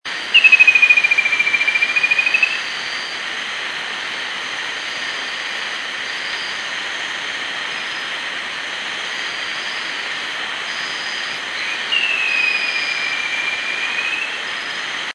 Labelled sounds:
Rufous-capped Antthrush (Formicarius colma)
- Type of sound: song
- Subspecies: ruficeps
- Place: Mata de Aldeia, Camaragibe, Pernambuco, Brazil
- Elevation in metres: 80
- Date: 2004-09-19 16:00
- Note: just observed an individual; answering to the play back